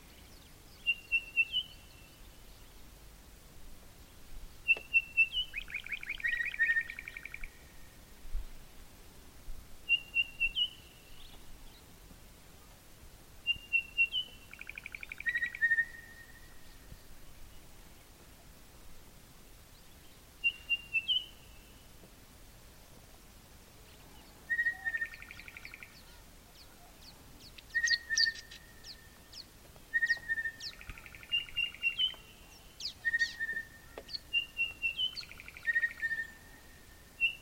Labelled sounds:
Bokmakierie (Telophorus zeylonus)
- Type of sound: song